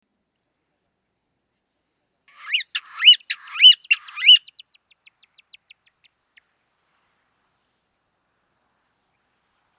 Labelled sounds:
Ground Woodpecker (Geocolaptes olivaceus)
- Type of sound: call
- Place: Sani Top, Lesotho
- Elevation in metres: 2800
- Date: 2015-10-02 12:40
- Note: calls from a female bird on top of a large boulder adjacent to a dirt bank and in an open area of very short scrub